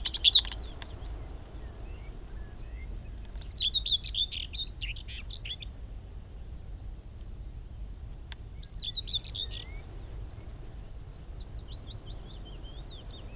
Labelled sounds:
Common Whitethroat (Curruca communis)